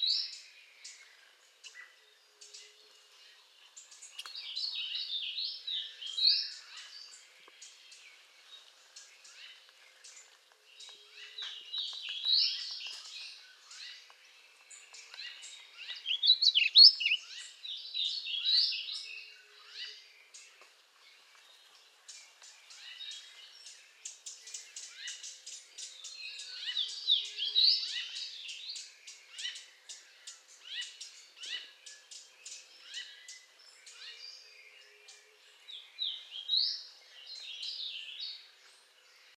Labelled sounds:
Warbling Vireo (Vireo gilvus)
- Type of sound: song